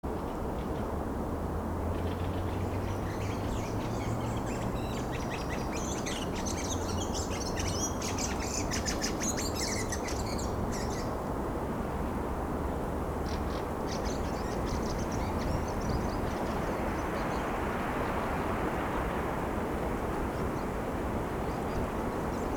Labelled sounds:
Fieldfare (Turdus pilaris)
- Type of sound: song
- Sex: male
- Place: Cheboksary, gorod Cheboksary, Республика Чувашская - Чувашия, Russian Federation
- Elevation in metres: 190
- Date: 2015-04-16 11:30